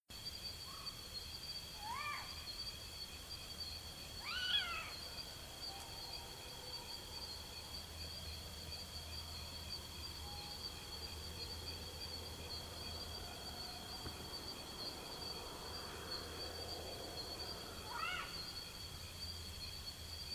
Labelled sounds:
Arabian Scops Owl (Otus pamelae)
- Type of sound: call
- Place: رعد, Dhofar Governorate, Oman
- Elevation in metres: 340
- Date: 2019-11-19 18:30
- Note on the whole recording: EM172 + ZOOM H5, unedited record. This records was identified by Magnus Robb